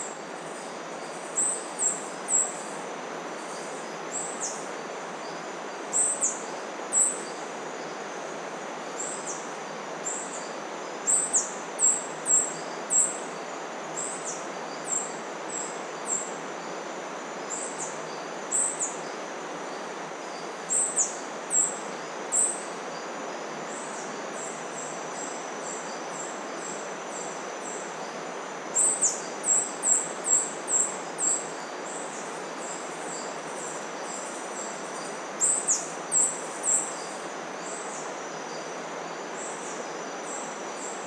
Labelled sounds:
White-chinned Sapphire (Chlorestes cyanus)
- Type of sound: song